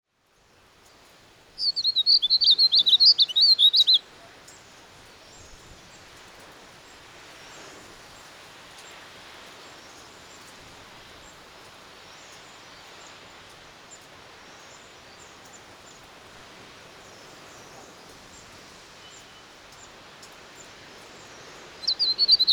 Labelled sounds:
Verditer Flycatcher (Eumyias thalassinus)
- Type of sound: song
- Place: Sea Green Cafe, Uttarakhand, India
- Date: 2019-04-17 9:08